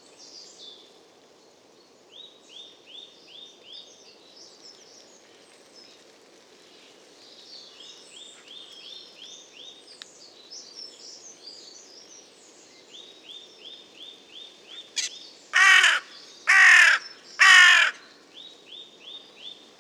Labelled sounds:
Carrion Crow (Corvus corone)